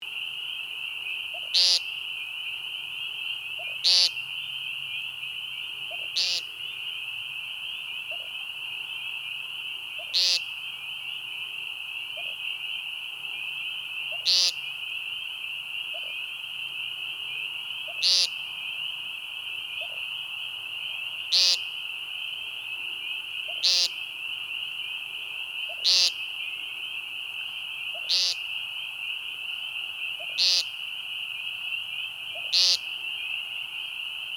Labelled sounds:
American Woodcock (Scolopax minor)
- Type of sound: call
- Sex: male
- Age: adult
- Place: Three Rivers Wildlife Management Area, Onondaga County, New York, United States
- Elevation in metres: 120
- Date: 2024-03-15 19:30
- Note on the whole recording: About 5m away in weedy field. Calling in between display flights. Would fly around and then come back to land right next to where I was sitting, not seeming to care in the least that I was there